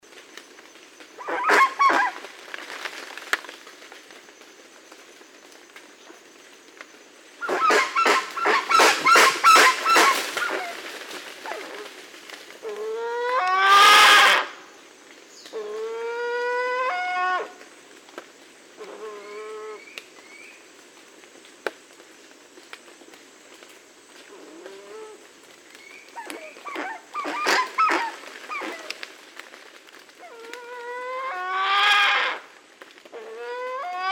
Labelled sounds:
Spix's Guan (Penelope jacquacu)
- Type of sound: call
- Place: Cristalino Jungle Lodge, MT, Brazil
- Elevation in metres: 250
- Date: 2003-11-28 06:49
- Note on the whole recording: Terra firme forest. Calls by one of a pair of birds flushed by my approach but which stayed fairly close and then came closer. Probably young were nearby